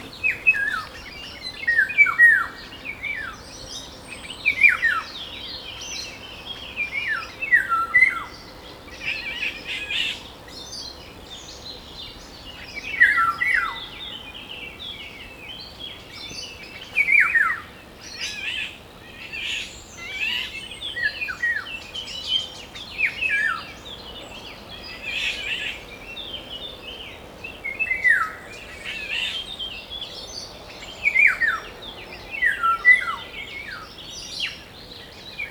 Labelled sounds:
Eurasian Golden Oriole (Oriolus oriolus)
- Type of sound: call, song
- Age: adult
- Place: Arrondissement d'Apt (near Oppède), Vaucluse, Provence-Alpes-Côte d'Azur, France
- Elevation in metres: 130
- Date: 2022-06-17 07:04